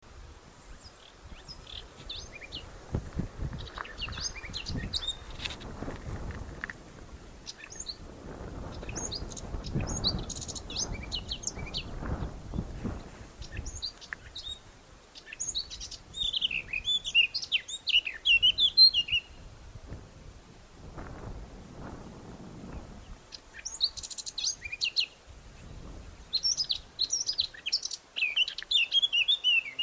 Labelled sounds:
Eurasian Blackcap (Sylvia atricapilla)
- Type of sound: song
- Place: Serra do Larouco, Montalegre, Vila Real, Portugal
- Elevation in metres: 1500
- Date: 2019-06-16 11:28